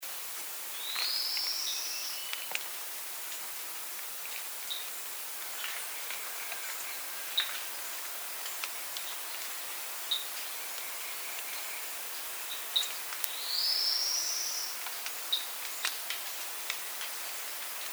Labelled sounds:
Golden-browed Chat-Tyrant (Silvicultrix pulchella)
- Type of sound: call
- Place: East slope Cerro Patricia, Amazonas, Peru
- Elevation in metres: 2300
- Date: 2002-08-26 06:30
- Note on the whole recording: Natural vocalizations from an unseen bird about 3-4m up in dense, mossy understory of 7-10m tall lower temperate forest